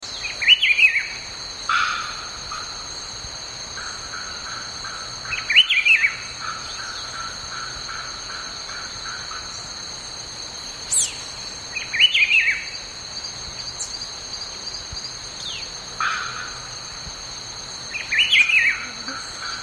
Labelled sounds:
Rufous-browed Peppershrike (Cyclarhis gujanensis)
- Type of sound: song
- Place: Asa Wright Nature Center, Trinidad & Tobago
- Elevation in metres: 500
- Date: 2008-07-26 6:30